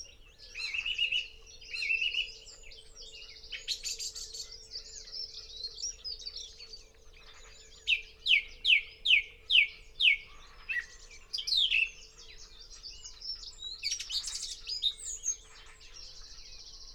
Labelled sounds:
Song Thrush (Turdus philomelos)
- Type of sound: song